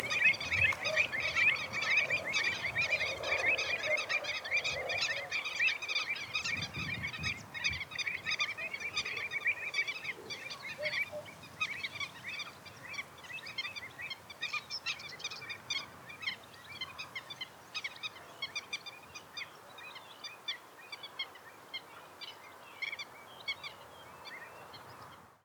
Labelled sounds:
Black-tailed Godwit (Limosa limosa)
- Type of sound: flight call
- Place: Salinas da Ribeira do Almargem, Tavira, Faro, Portugal
- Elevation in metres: 0
- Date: 2021-03-12 18:18